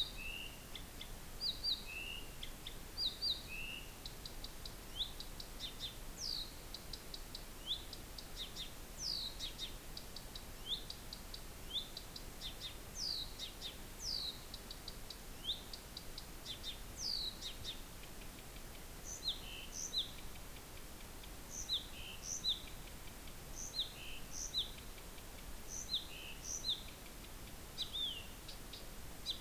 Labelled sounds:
Blyth's Reed Warbler (Acrocephalus dumetorum)
- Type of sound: song